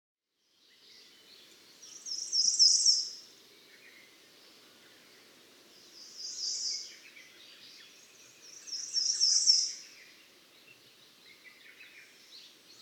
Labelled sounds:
Ijima's Leaf Warbler (Phylloscopus ijimae)
- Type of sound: song
- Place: Tairo-Ike, Miyakejima, Japan
- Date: 2015-05-21 10:00